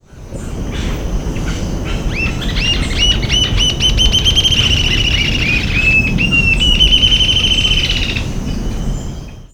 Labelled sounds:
Rufous-tailed Jacamar (Galbula ruficauda)
- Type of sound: song
- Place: Itacaré beach, Itacaré, Bahia State, Brazil
- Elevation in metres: 40
- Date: 2006-06-07